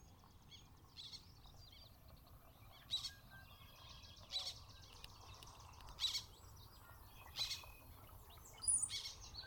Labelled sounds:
Black Tern (Chlidonias niger)
- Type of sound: call
- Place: Sherburne NWR, Sherburne, Minnesota, United States
- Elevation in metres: 300
- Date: 2020-07-04 08:00